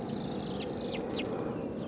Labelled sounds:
Common Redpoll (Acanthis flammea)
- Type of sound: alarm call, call, flight call, song
- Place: Marly-le-Roi, Yvelines, Île-de-France, France
- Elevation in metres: 130
- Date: 2018-03-17 09:00